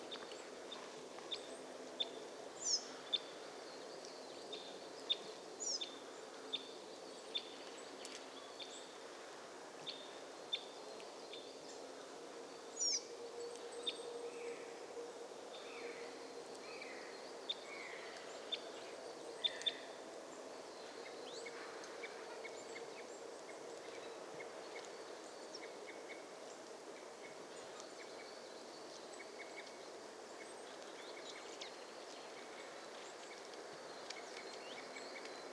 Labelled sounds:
Red Crossbill (Loxia curvirostra)
- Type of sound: alarm call, flight call
- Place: Grande-Rivière Château, Jura, Bourgogne-Franche-Comté, France
- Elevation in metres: 1100
- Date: 2021-04-05 07:00